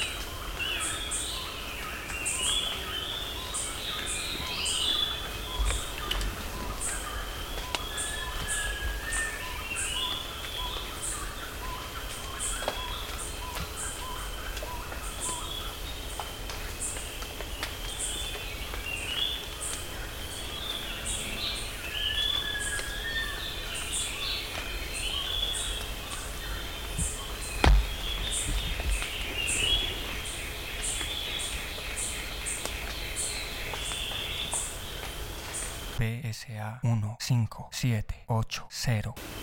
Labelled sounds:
Chestnut Wood Quail (Odontophorus hyperythrus)